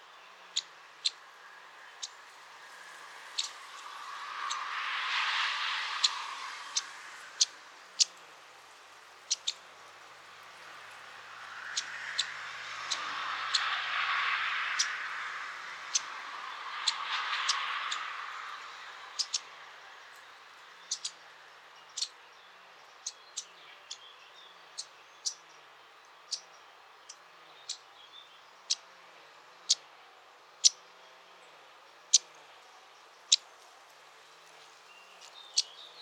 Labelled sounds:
Cetti's Warbler (Cettia cetti)